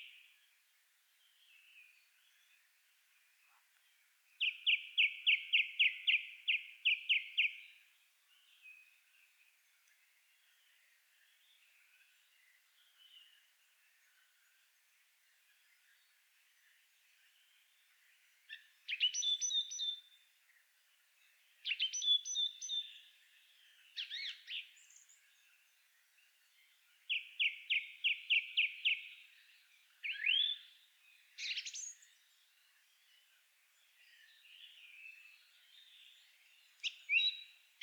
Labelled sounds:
Song Thrush (Turdus philomelos)
- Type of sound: song